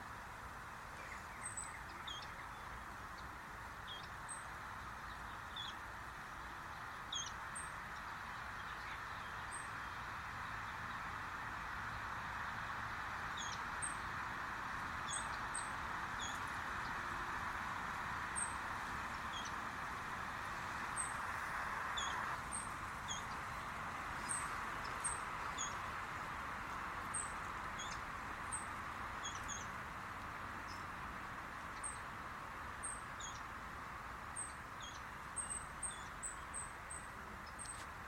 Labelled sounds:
Eurasian Blackcap (Sylvia atricapilla)
- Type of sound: call
- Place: Genneper Parken, Eindhoven, Noord-Brabant, Netherlands
- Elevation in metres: 20
- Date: 2020-06-20 11:54